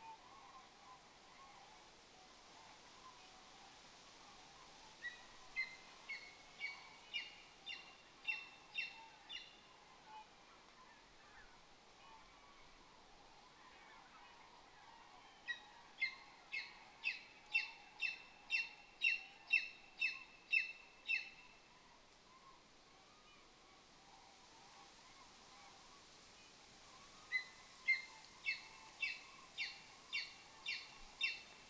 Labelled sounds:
Greater Spotted Eagle (Clanga clanga)